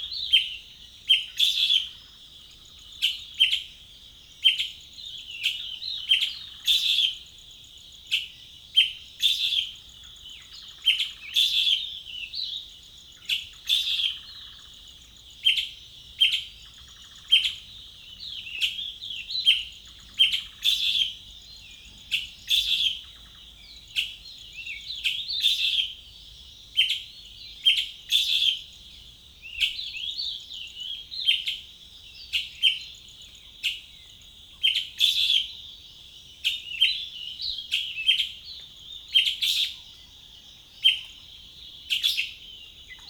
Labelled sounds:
Malagasy Bulbul (Hypsipetes madagascariensis)
- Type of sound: song